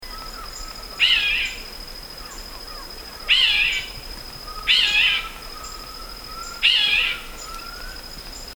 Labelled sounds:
Golden-winged Cacique (Cacicus chrysopterus)
- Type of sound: call
- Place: Cordillera, Departamento de Santa Cruz, Bolivia
- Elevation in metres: 320
- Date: 2019-05-09 06:22